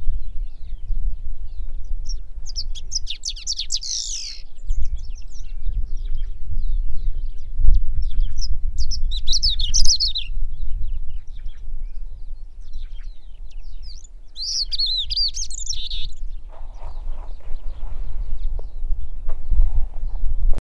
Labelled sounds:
Somali Short-toed Lark (Alaudala somalica)
- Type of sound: song